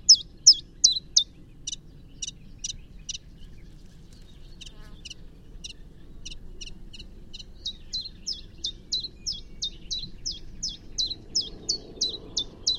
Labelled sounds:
Common Chiffchaff (Phylloscopus collybita)
- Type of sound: song